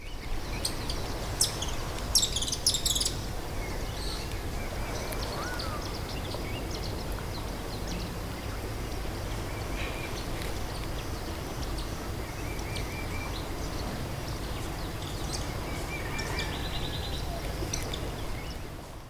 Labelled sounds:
Pied Kingfisher (Ceryle rudis)
- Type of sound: call
- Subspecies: rudis
- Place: Botanical Gardens Entebbe, Wakisso District, Uganda
- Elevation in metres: 1100
- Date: 2013-06-09 07:00
- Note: Several birds calling near lake shore